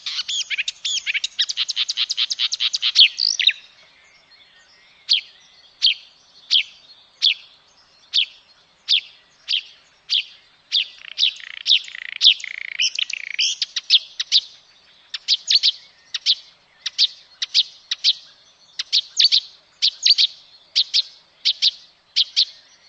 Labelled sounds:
Marsh Warbler (Acrocephalus palustris)
- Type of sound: song